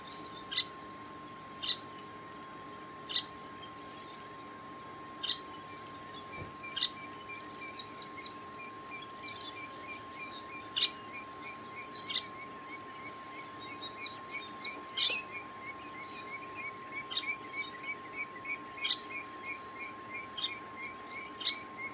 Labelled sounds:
Little Woodpecker (Veniliornis passerinus)
- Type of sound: song
- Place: Setor Samambaia, mata seca, perto da UFG-Agronomia, Goiânia-Goiás, Brazil
- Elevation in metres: 750
- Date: 2018-12-20 7:19